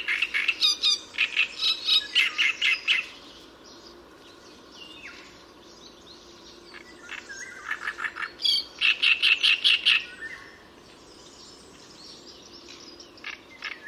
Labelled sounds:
Great Reed Warbler (Acrocephalus arundinaceus)
- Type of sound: song